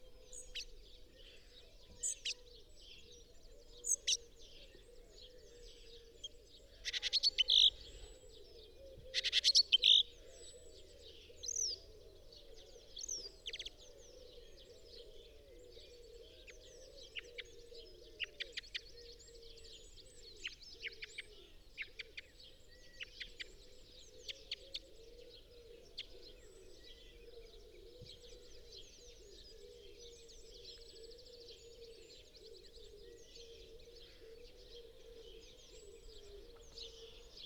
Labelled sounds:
Song Thrush (Turdus philomelos)
- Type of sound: song
- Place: Ryedale District (near Helperthorpe), North Yorkshire, England, United Kingdom
- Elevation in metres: 80
- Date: 2017-04-29 05:36